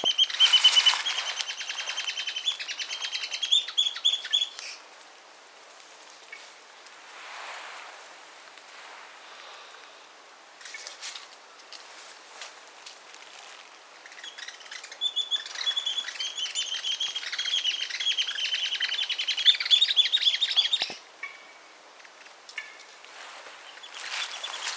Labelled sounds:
Des Murs's Wiretail (Sylviorthorhynchus desmurii)
- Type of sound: song